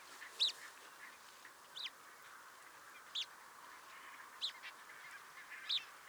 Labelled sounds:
Richard's Pipit (Anthus richardi)
- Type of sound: call, flight call
- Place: Goedereede, Goeree-Overflakkee, South Holland, Netherlands
- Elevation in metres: 0
- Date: 2020-12-08 12:46